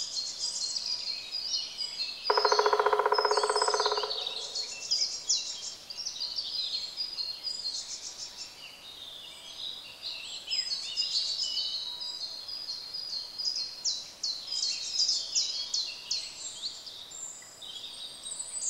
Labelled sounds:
Black Woodpecker (Dryocopus martius)